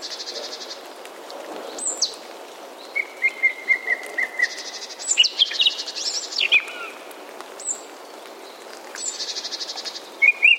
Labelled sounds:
Song Thrush (Turdus philomelos)
- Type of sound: song